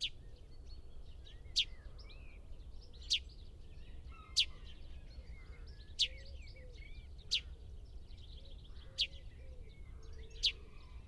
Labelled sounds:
Eurasian Tree Sparrow (Passer montanus)
- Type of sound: call